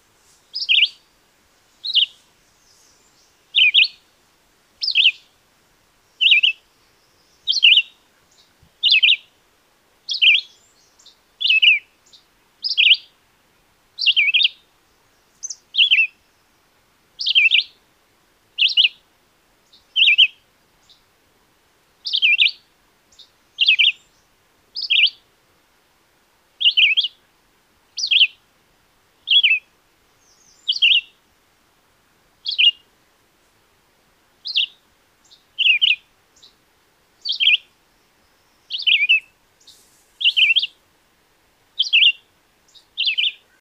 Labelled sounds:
Philadelphia Vireo (Vireo philadelphicus)
- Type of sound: song